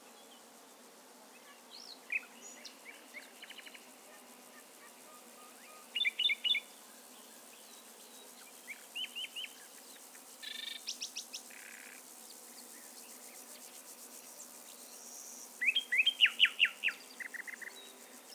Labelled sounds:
Common Nightingale (Luscinia megarhynchos)
- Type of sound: song